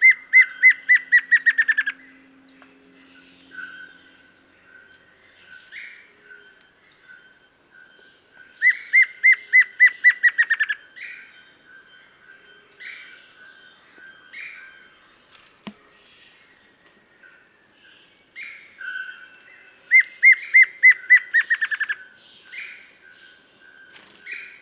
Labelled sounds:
Plain Antvireo (Dysithamnus mentalis)
- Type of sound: song